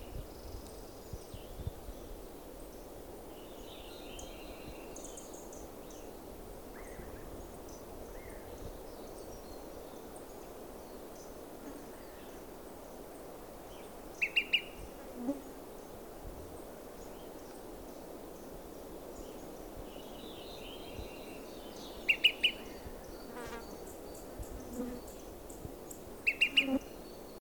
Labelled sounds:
Olive-sided Flycatcher (Contopus cooperi)
- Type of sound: call